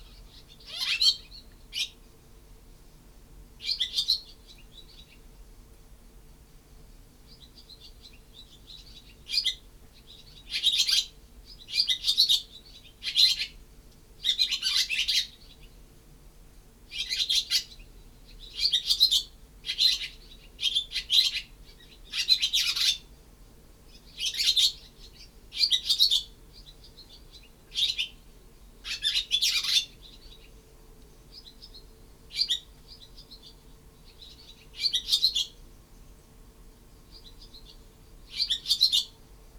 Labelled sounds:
Barn Swallow (Hirundo rustica)
- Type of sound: call